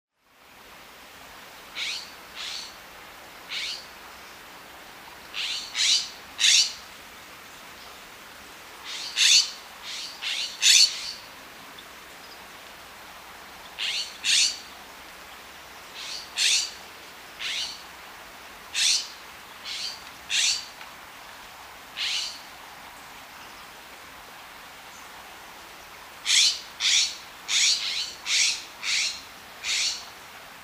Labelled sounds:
California Scrub Jay (Aphelocoma californica)
- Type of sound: call
- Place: Panoche Rd, (near Paicines), San Benito County, California, United States
- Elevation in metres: 280
- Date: 2017-01-25 09:59